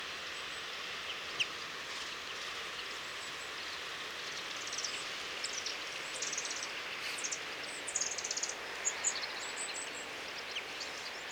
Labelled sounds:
Cirl Bunting (Emberiza cirlus)
- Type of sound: alarm call, call
- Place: Carolles, Manche, Normandie, France
- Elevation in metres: 40
- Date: 2021-10-25 09:00